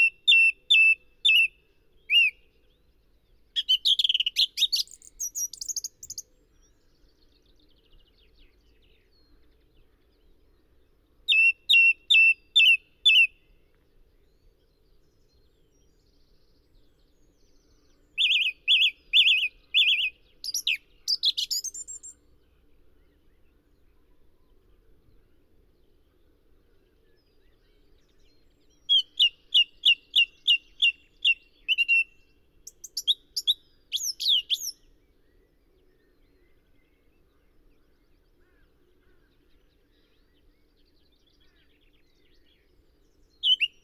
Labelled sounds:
Song Thrush (Turdus philomelos)
- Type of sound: song